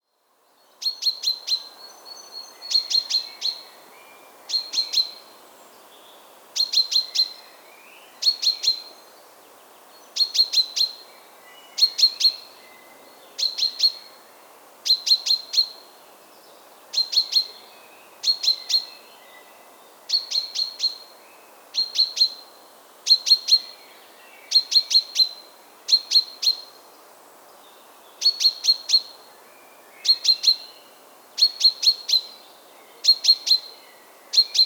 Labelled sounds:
Common Chaffinch (Fringilla coelebs)
- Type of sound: call
- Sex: male
- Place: Tychy, Tychy, śląskie, Poland
- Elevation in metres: 240
- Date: 2021-04-17 18:48
- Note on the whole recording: Coniferous forest, ME 66, Tascam DR - 100 MK III